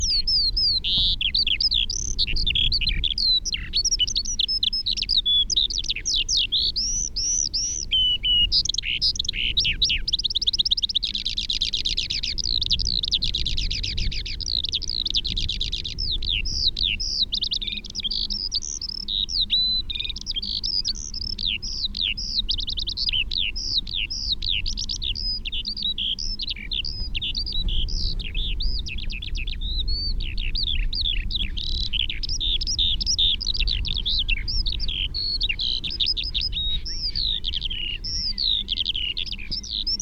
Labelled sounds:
Eurasian Skylark (Alauda arvensis)
- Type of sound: song
- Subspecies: arvensis
- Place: Ryedale District (near West Lutton), North Yorkshire, England, United Kingdom
- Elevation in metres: 90
- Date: 2009-03-31